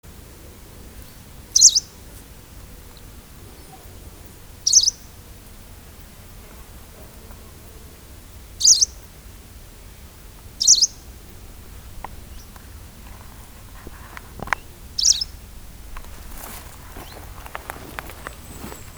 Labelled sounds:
Green Warbler (Phylloscopus nitidus)
- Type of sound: call
- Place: Abchasia, Pizunda, Georgia
- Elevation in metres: 80
- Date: 2014-08-23 08:30